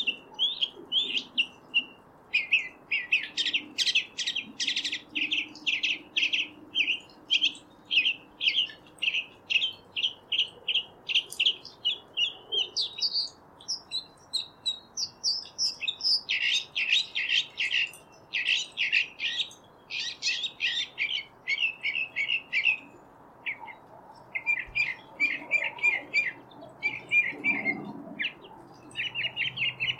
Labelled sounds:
Northern Mockingbird (Mimus polyglottos)
- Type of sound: song